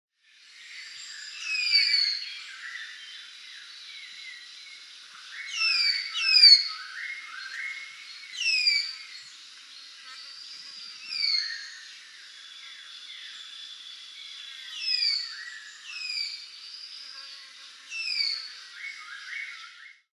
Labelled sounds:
Black-and-crimson Oriole (Oriolus cruentus)
- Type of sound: call
- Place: Telecom loop. Fraser's Hill (Bukit Fraser), Pahang, Malaysia
- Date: 2014-05-25 09:30